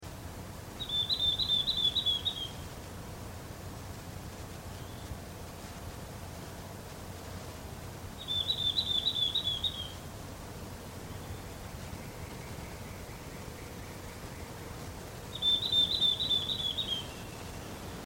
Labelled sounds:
Ferruginous-backed Antbird (Myrmoderus ferrugineus)
- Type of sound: song
- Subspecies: ferrugineus
- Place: Rio Grande, Sierra de Imataca, Bolivar, Venezuela
- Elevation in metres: 290
- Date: 1984-04-05